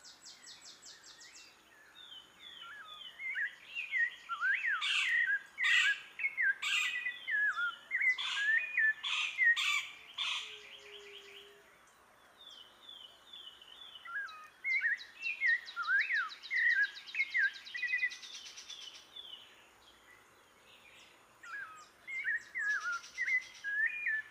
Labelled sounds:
Clay-colored Thrush (Turdus grayi)
- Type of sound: song